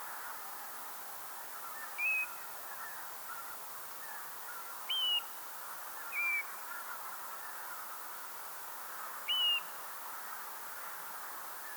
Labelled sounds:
European Golden Plover (Pluvialis apricaria)
- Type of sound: flight call, nocturnal flight call
- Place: Amersfoort, Amersfoort, Utrecht, Netherlands
- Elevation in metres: 30
- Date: 2022-03-17 22:37